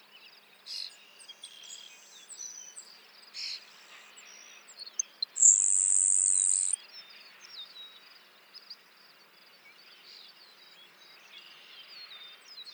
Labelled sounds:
Grasshopper Sparrow (Ammodramus savannarum)
- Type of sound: song